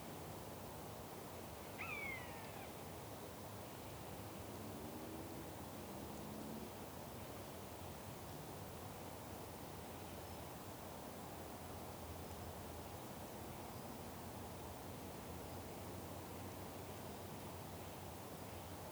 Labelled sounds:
Eurasian Jay (Garrulus glandarius)
- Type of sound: call